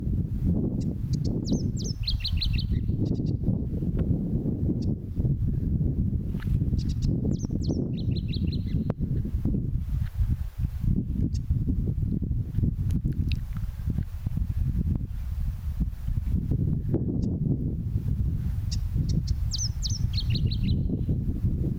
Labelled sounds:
Dusky Sunbird (Cinnyris fuscus)
- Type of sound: call
- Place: Bankfontein campsite, Luckhof, Free State, South Africa
- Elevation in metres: 1200
- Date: 2018-05-07 11:30